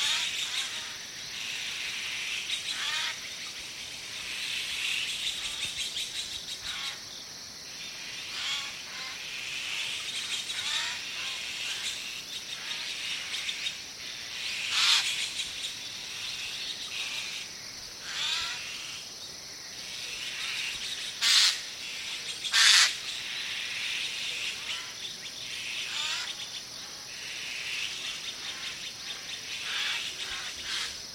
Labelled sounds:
Azure-winged Magpie (Cyanopica cyanus)